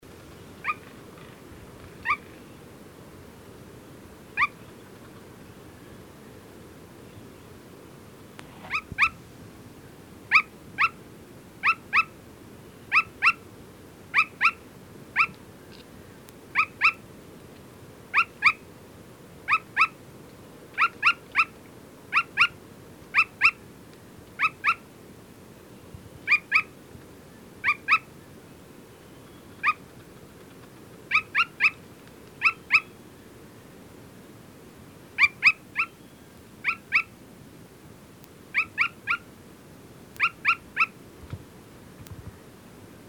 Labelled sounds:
Blackish Tapaculo (Scytalopus latrans)
- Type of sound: call
- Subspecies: subcinereus
- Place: Azuay: Sural 8 km SW Molleturo, Ecuador
- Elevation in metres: 2650
- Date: 1991-03-04 06:35